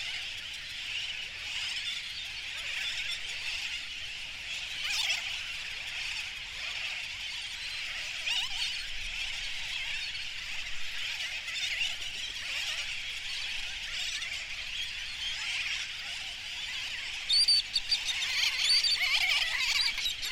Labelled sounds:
Sooty Tern (Onychoprion fuscatus)
- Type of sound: call